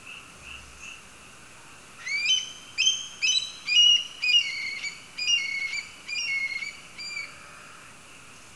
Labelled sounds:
Eurasian Stone-curlew (Burhinus oedicnemus)
- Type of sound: alarm call, call, flight call, nocturnal flight call, song
- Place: Nikokleia, Cyprus
- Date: 2023-03-21 21:00
- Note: some filtering and amplifying, also bird is a Eurasian stone curlew xc wants to upload as mystery sound for some reason ?